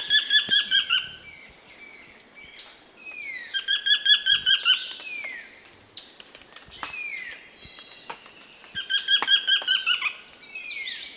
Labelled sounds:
Buff-throated Foliage-gleaner (Automolus ochrolaemus)
- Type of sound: song